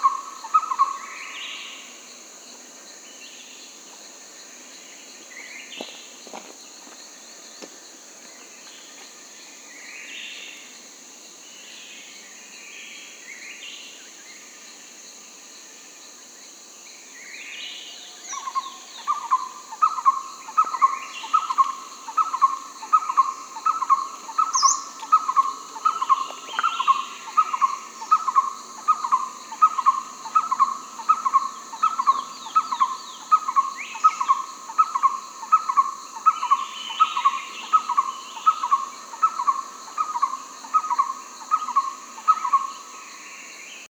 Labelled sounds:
Moustached Barbet (Psilopogon incognitus)
- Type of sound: song